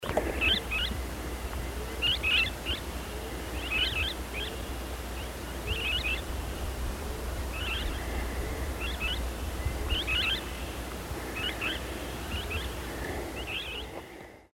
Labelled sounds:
Barred Parakeet (Bolborhynchus lineola)
- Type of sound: flight call
- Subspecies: tigrinus
- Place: Zamora-Chinchipe: Ventanilla, Reserva Tapichalaca, Ecuador
- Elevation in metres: 2750
- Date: 2005-08-30 08:55